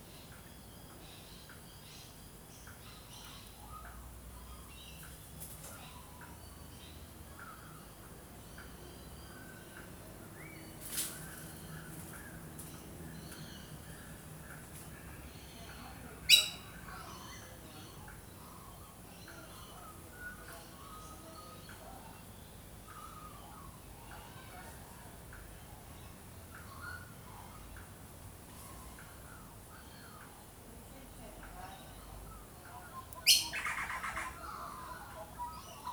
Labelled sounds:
Noisy Miner (Manorina melanocephala)
- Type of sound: call